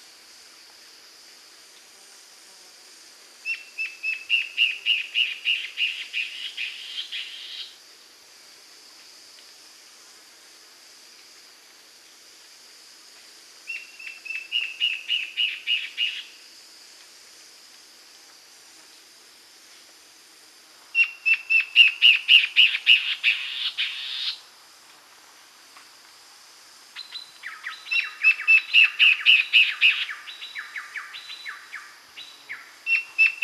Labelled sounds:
Yellow-breasted Warbling Antbird (Hypocnemis subflava)